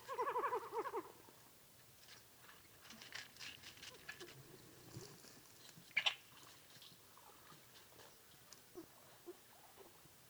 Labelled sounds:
Pied-billed Grebe (Podilymbus podiceps)